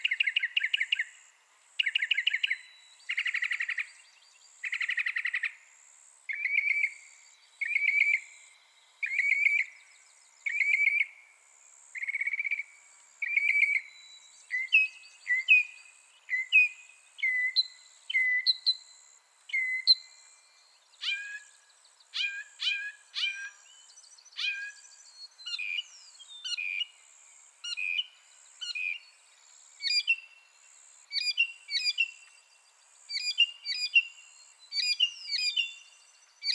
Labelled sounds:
Northern Mockingbird (Mimus polyglottos)
- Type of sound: song